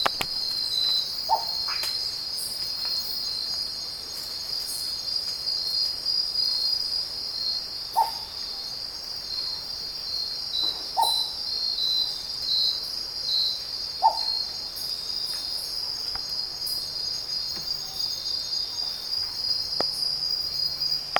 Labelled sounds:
Luzon Hawk-Owl (Ninox philippensis)
- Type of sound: call
- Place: Sibaliw Research Station Panay, Philippines
- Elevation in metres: 800
- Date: 2018-04-25 19:30